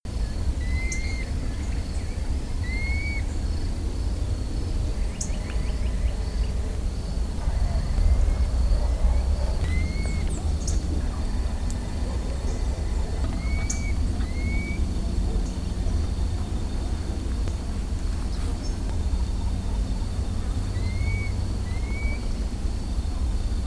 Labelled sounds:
Planalto Tyrannulet (Phyllomyias fasciatus)
- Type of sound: call
- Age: adult
- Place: Sede campestre da ADUFG, Hidrolândia, Goiás, Brazil
- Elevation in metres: 750
- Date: 2023-06-24 8:18
- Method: in the hand